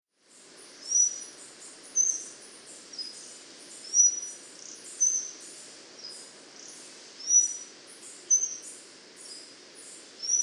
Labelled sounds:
Yellowish Flycatcher (Empidonax flavescens)
- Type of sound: song
- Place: Tapantí NP, Cartago, Costa Rica
- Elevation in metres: 1250
- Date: 2010-03-16 05:35
- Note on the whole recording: Presumably dawn song of this species. Bird not seen, ID certainty 80%